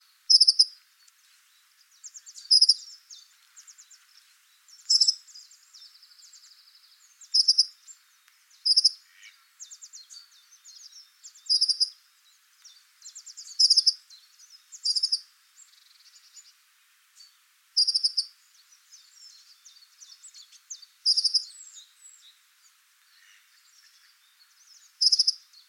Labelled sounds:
Dunnock (Prunella modularis)
- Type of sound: call
- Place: Bentveld, Zandvoort, Noord-Holland, Netherlands
- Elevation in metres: 0
- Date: 2017-03-28 10:00